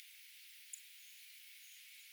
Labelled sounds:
Song Thrush (Turdus philomelos)
- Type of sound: flight call
- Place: Vijfhoek Diemen, Netherlands
- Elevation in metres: 0
- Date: 2019-10-06 09:00